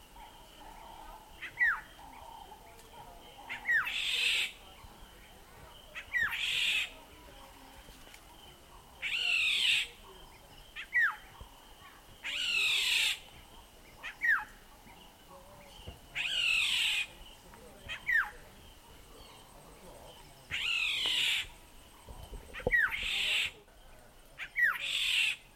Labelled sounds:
Black-headed Oriole (Oriolus larvatus)